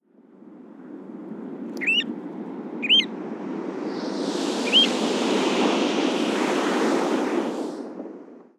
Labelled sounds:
Pacific Golden Plover (Pluvialis fulva)
- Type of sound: alarm call
- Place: Cayucos, San Luis Obispo County, California, United States
- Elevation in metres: 0
- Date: 2020-10-04 12:07